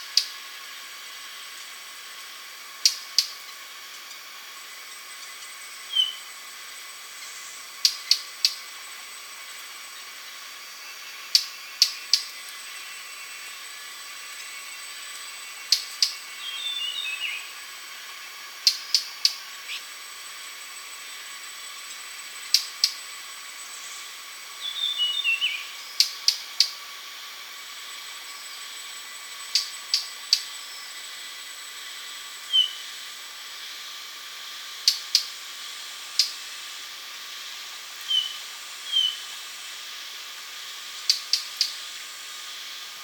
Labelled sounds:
Pale Blue Flycatcher (Cyornis unicolor)
- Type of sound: call
- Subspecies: unicolor
- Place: 银杉森林公园(Yinsan Forest Park), Laibin, Guangxi, China
- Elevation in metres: 1300
- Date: 2022-07-29 09:47
- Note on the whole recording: Zoom F1 +sgh6 recorded. Alarm calls by the bird after my Collared Owlet wistles